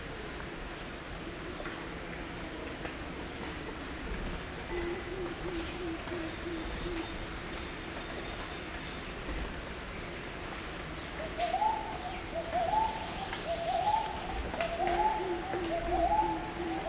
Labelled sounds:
Sultan's Cuckoo-Dove (Macropygia doreya)
- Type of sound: song